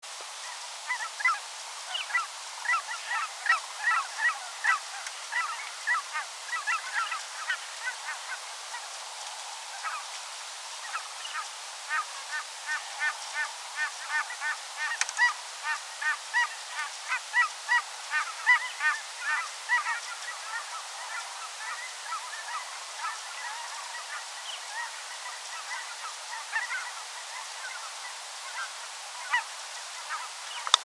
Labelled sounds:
Cackling Goose (Branta hutchinsii)
- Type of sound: call
- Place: NW Reeder Rd, Canal, Access, Sauvie Island, Multnomah County, Oregon, United States
- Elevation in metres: 10
- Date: 2019-11-06 14:58